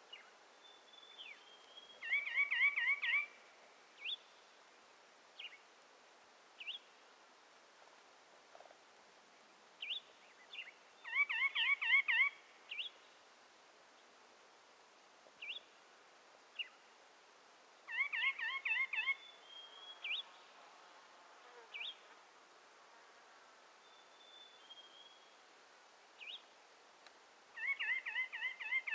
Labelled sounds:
White-breasted Nuthatch (Sitta carolinensis)